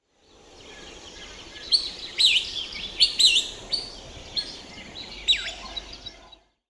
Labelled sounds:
Green Pygmy Goose (Nettapus pulchellus)
- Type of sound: call
- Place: Kakadu National Park (near Kakadu), Northern Territory, Australia
- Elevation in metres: 10
- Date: 2012-08-15 07:00